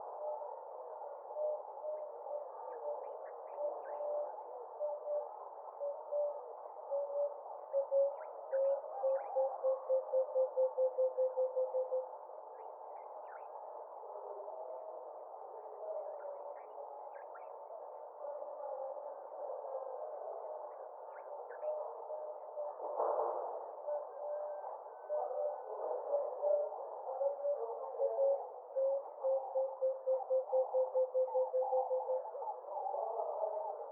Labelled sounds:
Emerald-spotted Wood Dove (Turtur chalcospilos)
- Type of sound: song
- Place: Karatu, Arusha Region, Tanzania
- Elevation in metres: 1500
- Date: 2018-06-13 06:00